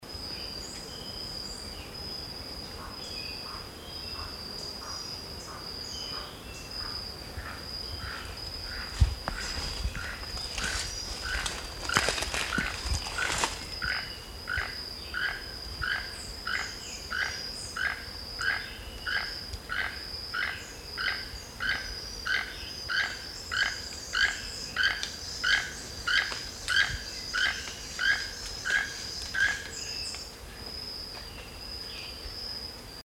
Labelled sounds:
Keel-billed Toucan (Ramphastos sulfuratus)
- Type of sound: song
- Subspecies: brevicarinatus
- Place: Magdalena: San Lorenzo ridge, Sierra Nevada de Santa Marta, Colombia
- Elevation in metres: 1800
- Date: 2007-02-07 16:50
- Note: Humid forest. Krabbe (2008) cut 1. Tape reference: B 466-471